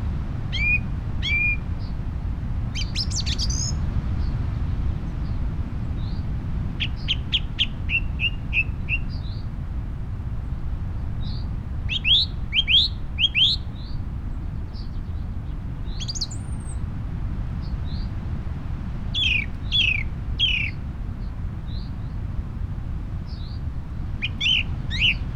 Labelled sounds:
Song Thrush (Turdus philomelos)
- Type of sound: song